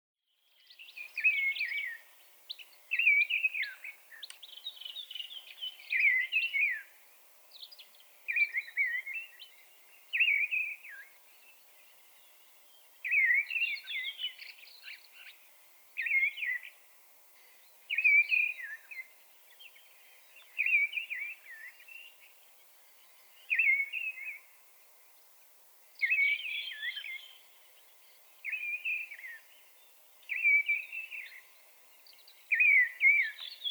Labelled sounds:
Mistle Thrush (Turdus viscivorus)
- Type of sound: song
- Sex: male
- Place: Furnes, Hosbjor, county of Hedmark, Norway
- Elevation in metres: 420
- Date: 2014-04-10 05:30